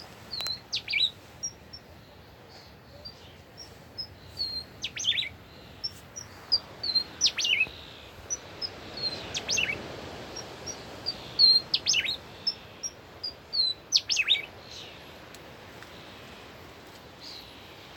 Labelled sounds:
Rufous Bristlebird (Dasyornis broadbenti)